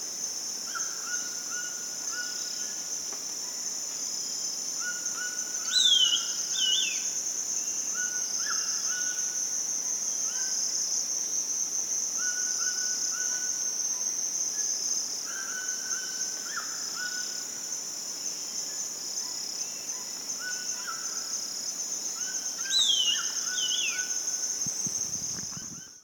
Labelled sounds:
Ringed Antpipit (Corythopis torquatus)
- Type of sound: song